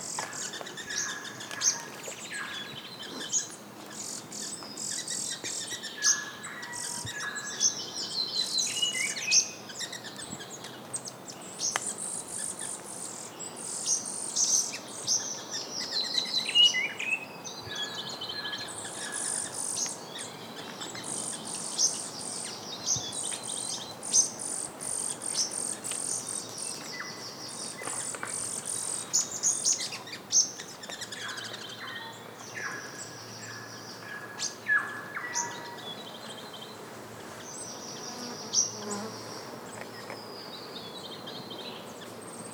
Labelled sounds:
Whitehead (Mohoua albicilla)